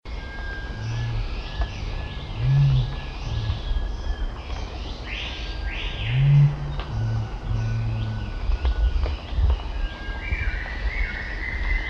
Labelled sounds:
Razor-billed Curassow (Mitu tuberosum)
- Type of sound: song
- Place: Reserva Biológica do Jarú, Ji-Paraná, Rondônia, Brazil
- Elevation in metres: 250
- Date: 2006-09-11 7:00
- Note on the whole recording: DCB 547-17A, natural and after play-back